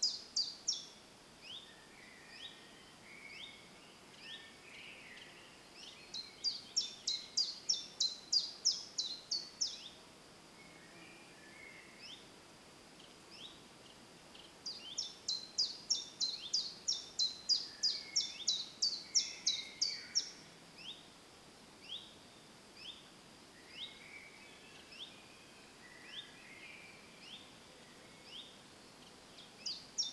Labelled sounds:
Common Chiffchaff (Phylloscopus collybita)